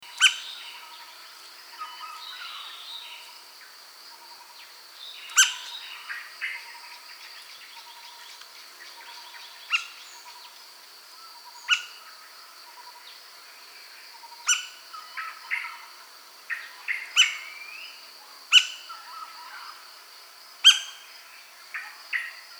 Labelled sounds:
Laced Woodpecker (Picus vittatus)
- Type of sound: call
- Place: Bali Barat NP, Gerokgak, Kabupaten Buleleng, Bali, Indonesia
- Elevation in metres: 40
- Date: 2017-08-25 06:14